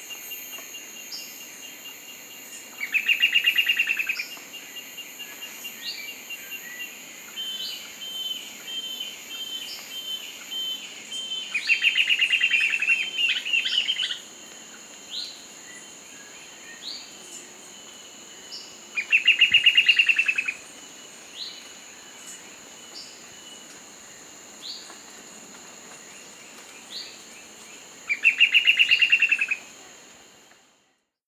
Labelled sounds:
Dusky Antbird (Cercomacroides tyrannina)
- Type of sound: song